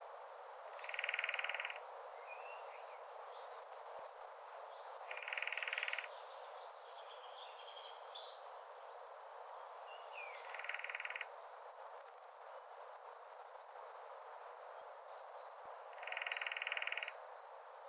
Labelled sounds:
Lesser Spotted Woodpecker (Dryobates minor)
- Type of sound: drumming
- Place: Groenekan, De Bilt, Utrecht, Netherlands
- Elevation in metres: 0
- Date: 2014-04-13 15:15